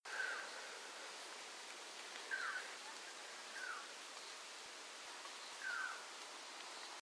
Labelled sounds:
Lance-tailed Manakin (Chiroxiphia lanceolata)
- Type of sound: song
- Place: San Lorenzo District, Chiriqui, Panama
- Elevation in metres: 30
- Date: 2014-07-03 07:30
- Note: immature males